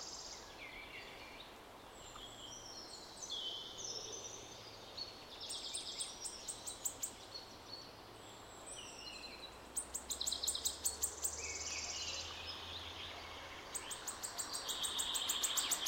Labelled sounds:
Wood Warbler (Phylloscopus sibilatrix)
- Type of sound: song